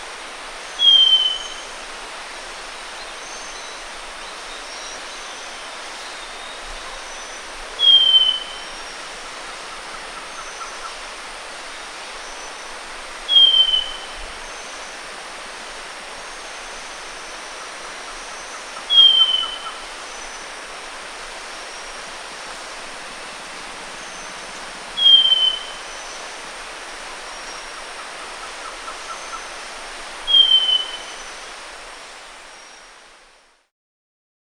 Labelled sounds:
Eyebrowed Wren-Babbler (Napothera epilepidota)
- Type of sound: song